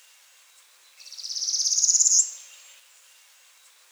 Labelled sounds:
Northern Parula (Setophaga americana)
- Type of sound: song
- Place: South Galloway (near Highlandville), Christian County, Missouri, United States
- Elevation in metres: 320
- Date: 2015-04-17 09:19
- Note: One of 20 Northern Parulas we found at Busiek State Forest